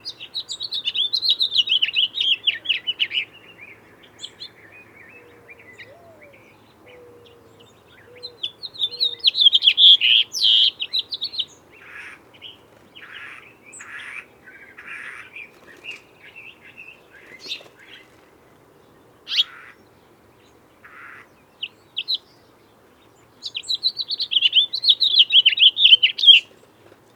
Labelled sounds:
House Finch (Haemorhous mexicanus)
- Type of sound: call, song
- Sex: male
- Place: Hereford, Cochise County, Arizona, United States
- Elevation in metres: 1500
- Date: 2020-01-17 08:00